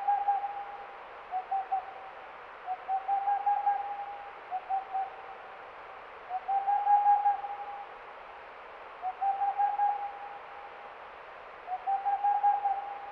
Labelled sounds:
Boreal Owl (Aegolius funereus)
- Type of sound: song